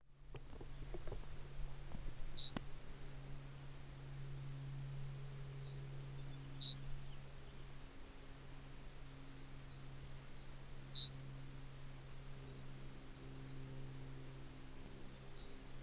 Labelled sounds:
Yellowhammer (Emberiza citrinella)
- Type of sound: call
- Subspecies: citrinella
- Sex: male
- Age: adult
- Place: Great Britain, Norfolk, England, United Kingdom
- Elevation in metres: 30
- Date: 2020-06-16 11:00